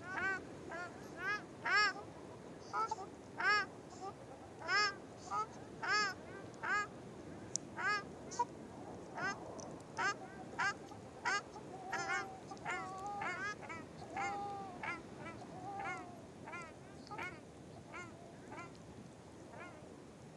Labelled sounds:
Ruddy Shelduck (Tadorna ferruginea)